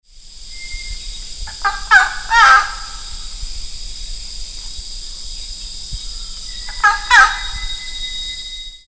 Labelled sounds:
Red-throated Caracara (Ibycter americanus)
- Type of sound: song?
- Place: Pantiacolla Lodge, Manu, Madre de Dios, Peru
- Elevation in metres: 450
- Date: 2008-08-11 09:45